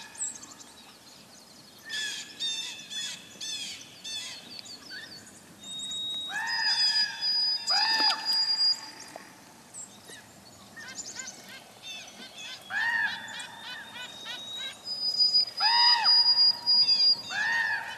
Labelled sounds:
Northern Raven (Corvus corax)